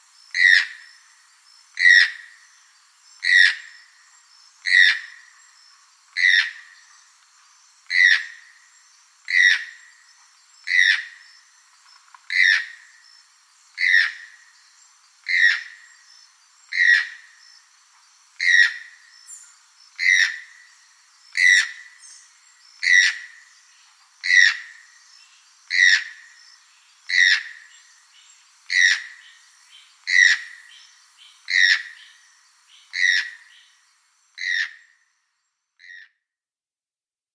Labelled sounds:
Channel-billed Toucan (Ramphastos vitellinus)
- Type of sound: song